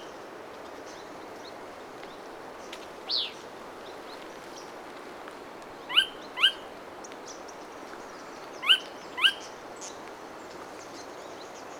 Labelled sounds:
Blackish Tapaculo (Scytalopus latrans)
- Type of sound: call